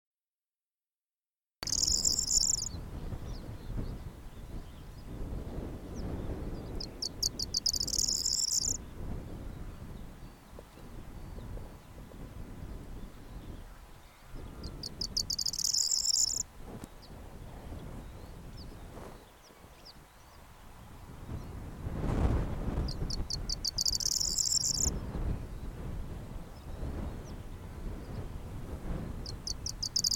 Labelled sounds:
Corn Bunting (Emberiza calandra)
- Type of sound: song
- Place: eBird hotspot: Lacul Nuntasi, Romania
- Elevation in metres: 0
- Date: 2022-04-29 13:00